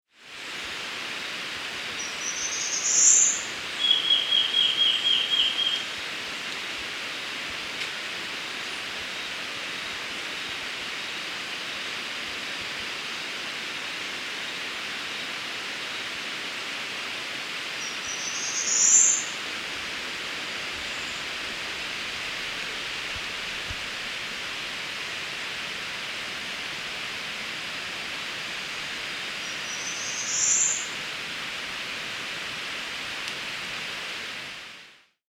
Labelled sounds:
Choco Warbler (Myiothlypis chlorophrys)
- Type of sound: song
- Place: PN Tatamá, Montezuma trail near Pueblo Rico, Risaralda, Colombia
- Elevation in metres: 1600
- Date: 2010-01-02 08:20